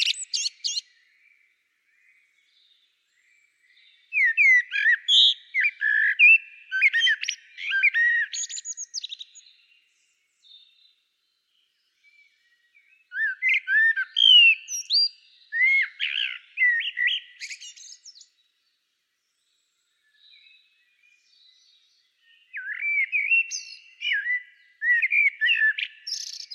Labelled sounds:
Common Blackbird (Turdus merula)
- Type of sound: song